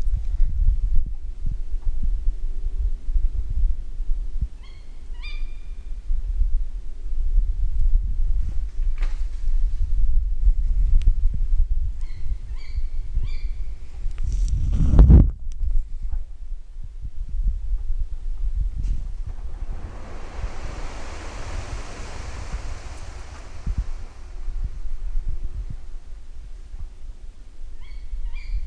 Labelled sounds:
Tawny Owl (Strix aluco)
- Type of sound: call